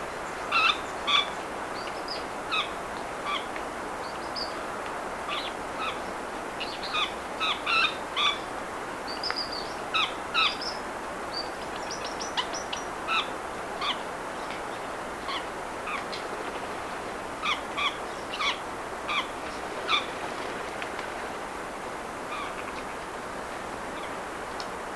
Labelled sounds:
Fuertes's Parrot (Hapalopsittaca fuertesi)
- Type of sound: call